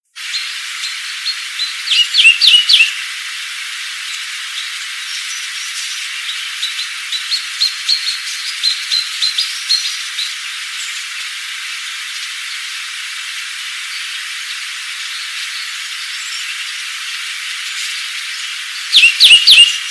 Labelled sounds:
Pygmy Nuthatch (Sitta pygmaea)
- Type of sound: call, song
- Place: Mount Ord, Maricopa County, Arizona, United States
- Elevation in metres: 1700
- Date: 2015-03-04 13:30
- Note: Amplification, low and high pass filters used in Audacity. Juniper Titmouse recording (XC282856) was also cut from this recording as stand alone clip due to dominance of this species' vocalizations in this recording